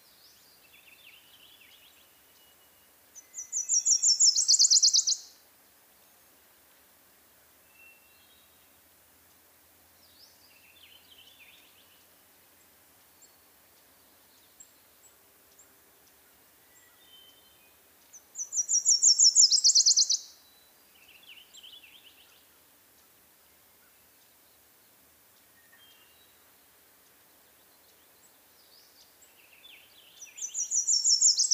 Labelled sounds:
Nashville Warbler (Leiothlypis ruficapilla)
- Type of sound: song